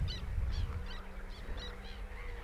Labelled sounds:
Black Tern (Chlidonias niger)
- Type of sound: call, flight call
- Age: adult
- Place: Gmina Brodnica (near Grzybno), śremski, Wielkopolskie, Poland
- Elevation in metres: 70
- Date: 2020-05-09 17:55
- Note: Small fish pond complex. Recorder Zoom H1